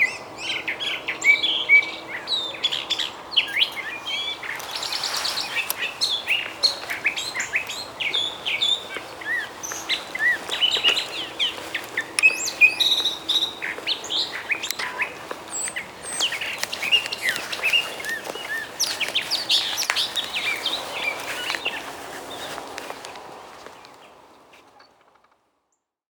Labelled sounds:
Long-billed Thrasher (Toxostoma longirostre)
- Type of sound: song